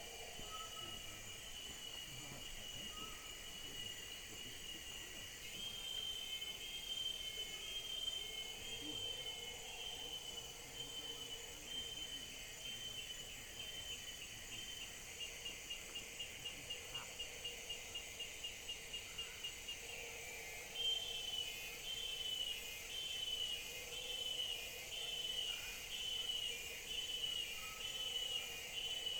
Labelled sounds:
Grey Tinamou (Tinamus tao)
- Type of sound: song
- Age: adult
- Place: Trilha de águas claras - Serra dos Carajás, Pará, Brazil
- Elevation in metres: 400
- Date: 2023-09-09 18:17
- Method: in the hand